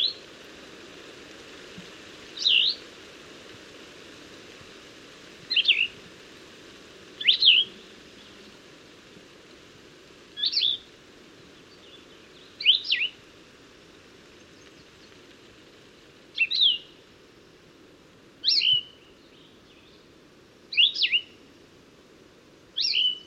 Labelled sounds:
Cassin's Vireo (Vireo cassinii)
- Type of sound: song